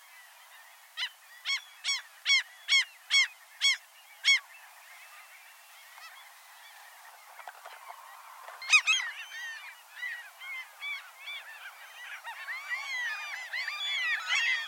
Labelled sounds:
Common Gull (Larus canus)
- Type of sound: alarm call, call, flight call
- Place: Highland, Scotland, United Kingdom
- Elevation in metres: 280
- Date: 2016-05-05 16:00